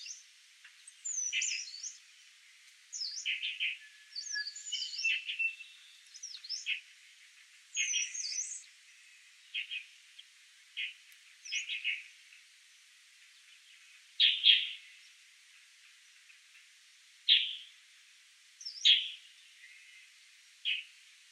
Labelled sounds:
Yellow-browed Warbler (Phylloscopus inornatus)